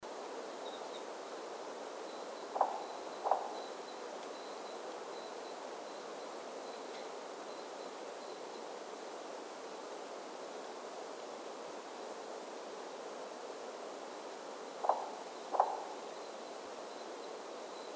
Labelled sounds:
Cinnabar Boobook (Ninox ios)
- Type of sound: song
- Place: Wolo, Kolaka Regency, South East Sulawesi, Indonesia
- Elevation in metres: 1890
- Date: 2018-09-21 03:47